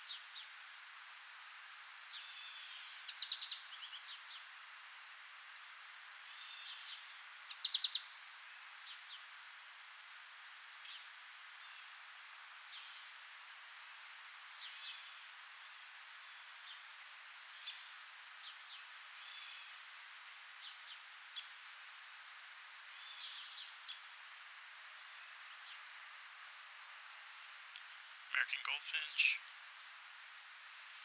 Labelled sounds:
American Goldfinch (Spinus tristis)
- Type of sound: call
- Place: Tredyffrin Township (near Wayne), Chester County, Pennsylvania, United States
- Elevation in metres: 50
- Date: 2021-07-29 10:58